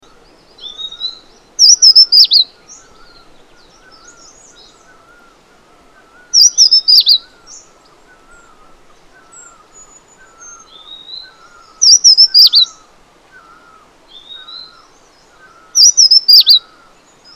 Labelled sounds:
Chestnut-headed Tesia (Cettia castaneocoronata)
- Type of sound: call
- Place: sattal uttarakhand, India
- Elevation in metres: 1300
- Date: 2016-04-20 08:00